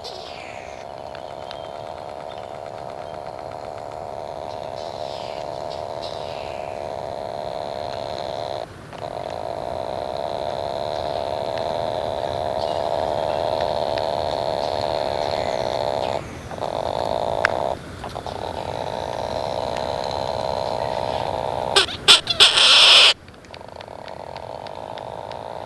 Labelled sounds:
Bonin Petrel (Pterodroma hypoleuca)
- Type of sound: call, flight call, song
- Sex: female, male
- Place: Sand Island Midway Atoll, United States
- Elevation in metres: 4
- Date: 1997-12-22 20:00
- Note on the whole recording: Two birds ... a pair ..? sat infront of a nest hole